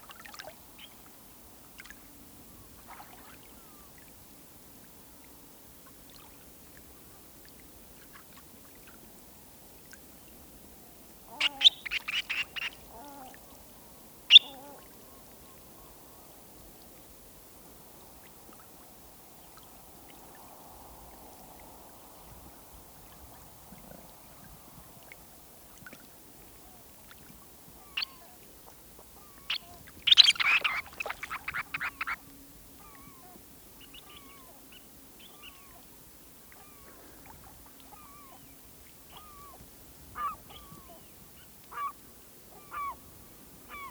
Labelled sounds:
Purple Sandpiper (Calidris maritima)